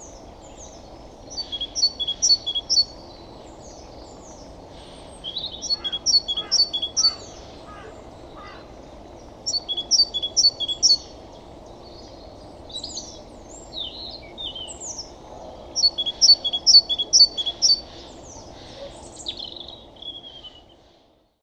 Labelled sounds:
Great Tit (Parus major)
- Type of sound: song